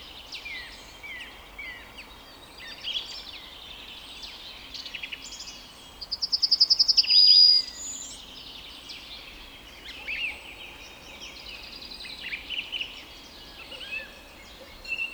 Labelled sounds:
Yellowhammer (Emberiza citrinella)
- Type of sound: song